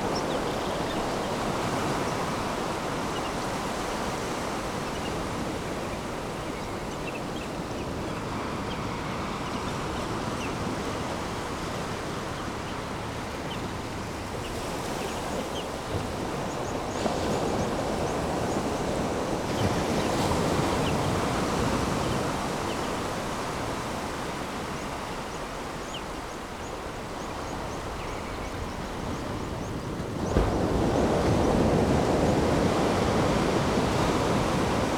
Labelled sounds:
Ruddy Turnstone (Arenaria interpres)
- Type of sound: call